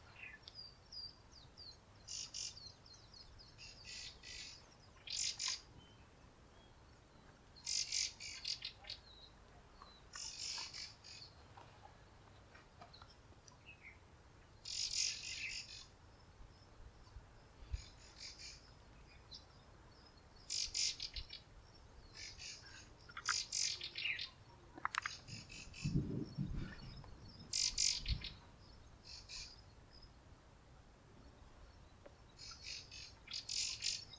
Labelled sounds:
Yemen Thrush (Turdus menachensis)
- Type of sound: call